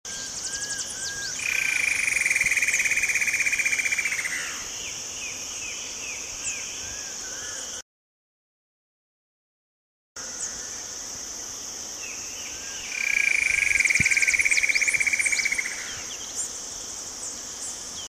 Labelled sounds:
Cinnamon-throated Woodcreeper (Dendrexetastes rufigula)
- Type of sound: song
- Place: Plateau de Lucifer (Lucifer Dékou-Dékou reserve), French Guiana
- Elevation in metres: 560
- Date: 2006-11-09 06:35